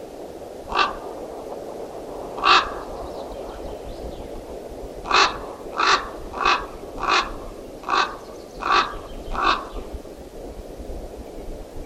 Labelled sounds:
Northern Raven (Corvus corax)
- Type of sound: call